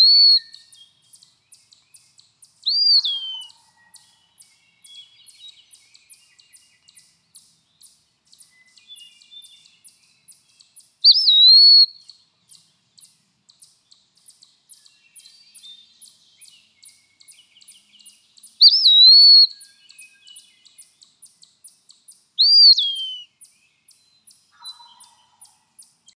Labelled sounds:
Eastern Wood Pewee (Contopus virens)
- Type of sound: song